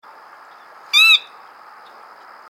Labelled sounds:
Sora (Porzana carolina)
- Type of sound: call
- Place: Minnesota Valley NWR, Old Cedar Ave Bridge, Hennepin, Minnesota, United States
- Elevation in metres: 220
- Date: 2012-09-01 06:51